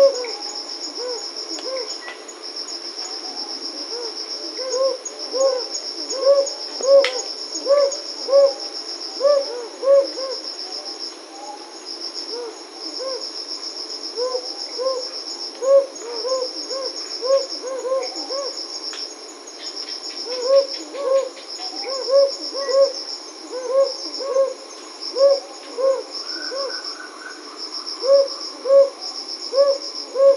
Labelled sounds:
Northern Boobook (Ninox japonica)
- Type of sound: song